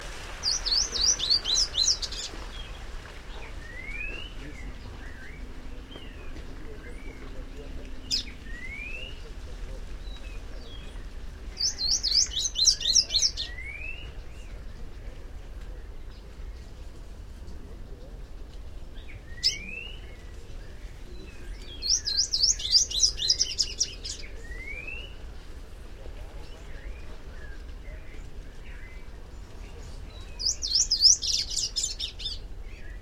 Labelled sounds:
Cinnamon-rumped Seedeater (Sporophila torqueola)
- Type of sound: call, song
- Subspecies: torqueola
- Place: rancho la felicidad cuauthemoc Colima, Colima, Mexico
- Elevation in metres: 600
- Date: 2016-05-18 10:00